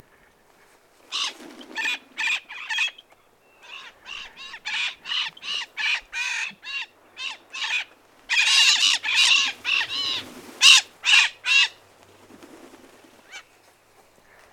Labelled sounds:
Golden-plumed Parakeet (Leptosittaca branickii)
- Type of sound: call
- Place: Loja: Acanamá, Ecuador
- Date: 2010-12-31
- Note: Flyby flock, makes a close pass and then heads further away